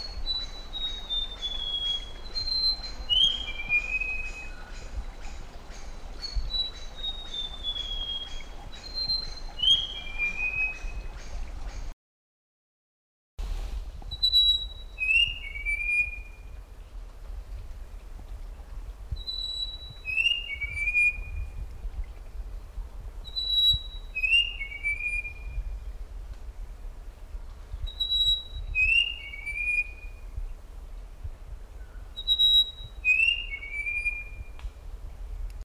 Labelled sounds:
Papuan Logrunner (Orthonyx novaeguineae)
- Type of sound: duet